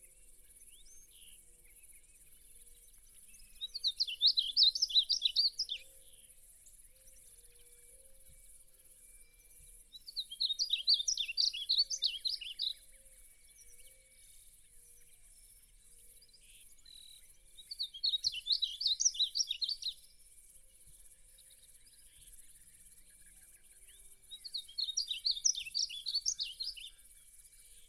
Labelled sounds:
Painted Bunting (Passerina ciris)
- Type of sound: song